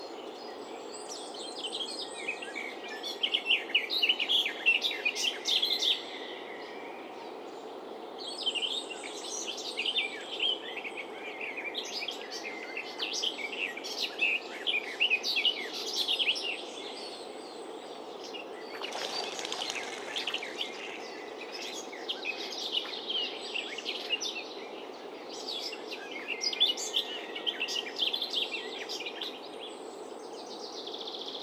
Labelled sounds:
Garden Warbler (Sylvia borin)
- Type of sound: song
- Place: Baggböle, Umeå, Västerbottens län, Sweden
- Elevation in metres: 10
- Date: 2017-06-29 06:30